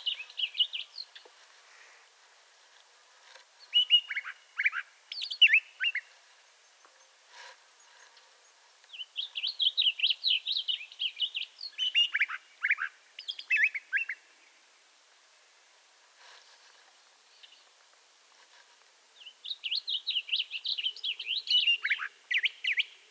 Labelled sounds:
Curve-billed Thrasher (Toxostoma curvirostre)